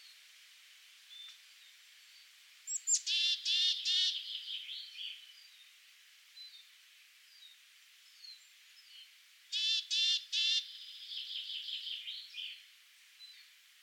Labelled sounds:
Willow Tit (Poecile montanus)
- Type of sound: alarm call